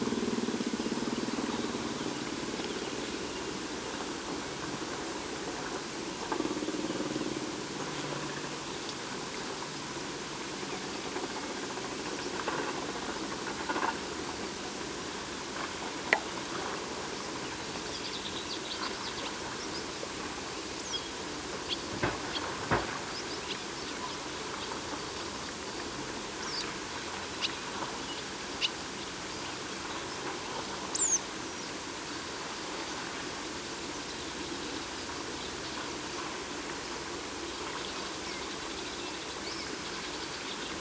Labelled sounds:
Red-throated Pipit (Anthus cervinus)
- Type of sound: flight call
- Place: Rogliano, Haute-Corse, Corse, France
- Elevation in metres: 0
- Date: 2019-04-17 07:00